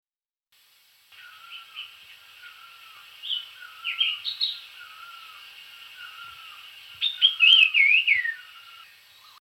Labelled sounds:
Rufous-backed Sibia (Leioptila annectens)
- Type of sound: song
- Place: Jatinga, Assam, India